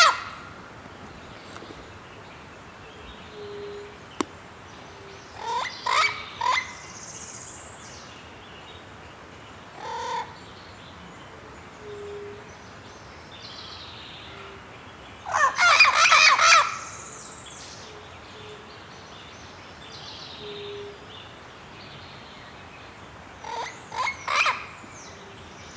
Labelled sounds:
Turquoise-fronted Amazon (Amazona aestiva)
- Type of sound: call